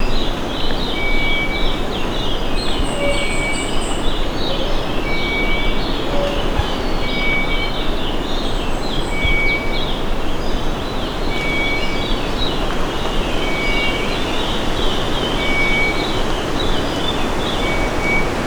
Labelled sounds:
Forest Rock Thrush (Monticola sharpei)
- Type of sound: song
- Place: Amber Mountain National Park, Madagascar
- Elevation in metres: 1100
- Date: 2020-10-20 17:30